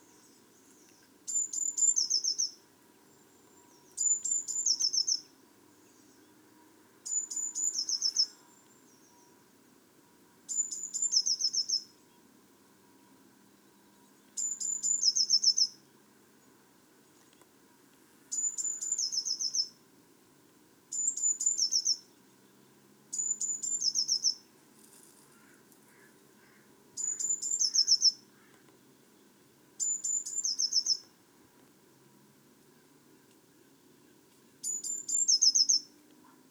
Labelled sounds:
Eurasian Blue Tit (Cyanistes caeruleus)
- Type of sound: song